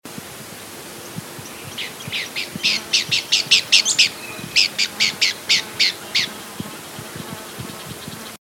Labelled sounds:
Rusty-vented Canastero (Asthenes dorbignyi)
- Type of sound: chatter
- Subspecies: dorbignyi
- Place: Tucumán: Quilmes road, Argentina
- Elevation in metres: 1770
- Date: 2007-04-25 09:20
- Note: Arid scrub with cacti and Prosopis trees on sandy soil. Id. changed from Pseudasthenes steinbachi after conferring with Nacho Areta